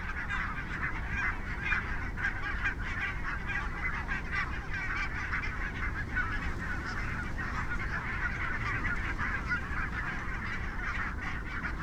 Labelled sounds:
Barnacle Goose (Branta leucopsis)